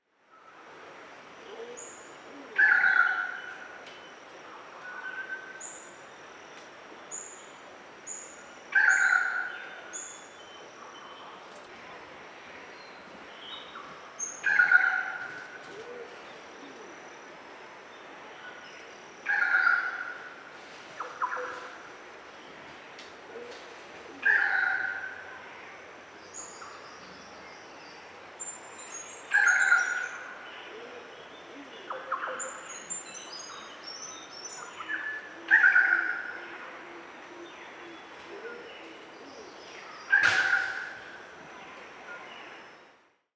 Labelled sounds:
Black Butcherbird (Melloria quoyi)
- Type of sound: call
- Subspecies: rufescens
- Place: Twin Bridges (near Rossville), Cook Shire, Queensland, Australia
- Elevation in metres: 200
- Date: 2018-09-05 07:30